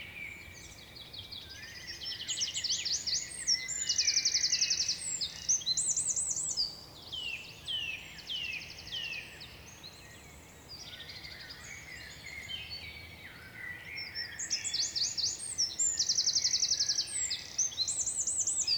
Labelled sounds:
Eurasian Wren (Troglodytes troglodytes)
- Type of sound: song